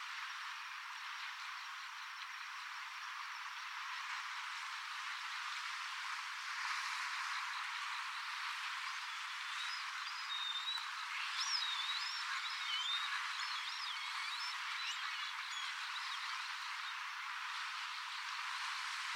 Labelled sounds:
Swinhoe's Storm Petrel (Hydrobates monorhis)